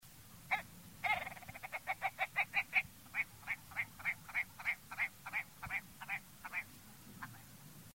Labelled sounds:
Willow Ptarmigan (Lagopus lagopus)
- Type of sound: song
- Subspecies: scotica
- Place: Allenheads, Northumberland, United Kingdom
- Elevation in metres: 467
- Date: 2011-02-22 10:30